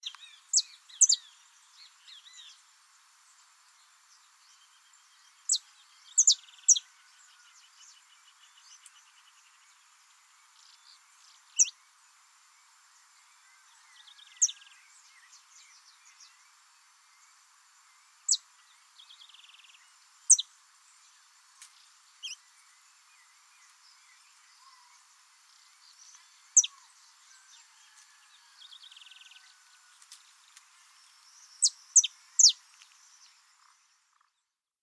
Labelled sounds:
Saffron Finch (Sicalis flaveola)
- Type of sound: call
- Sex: male
- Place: Reserva Ecológica de Guapi Açu (REGUA), RJ, Brazil
- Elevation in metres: 30
- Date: 2015-10-23 11:30